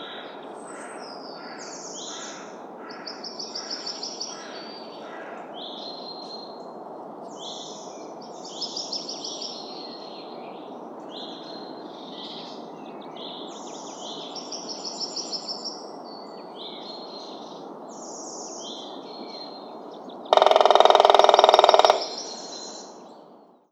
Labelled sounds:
Grey-headed Woodpecker (Picus canus)